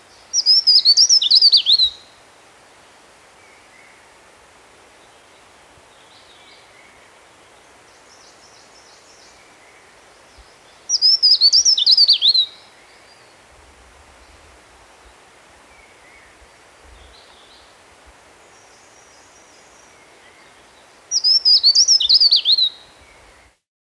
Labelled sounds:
Scaly-breasted Cupwing (Pnoepyga albiventer)
- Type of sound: song